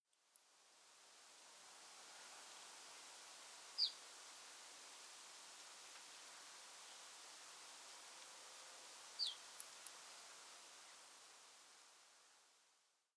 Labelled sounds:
Ortolan Bunting (Emberiza hortulana)
- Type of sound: flight call
- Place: Arnhem, Arnhem, Gelderland, Netherlands
- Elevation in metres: 10
- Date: 2018-08-17 02:29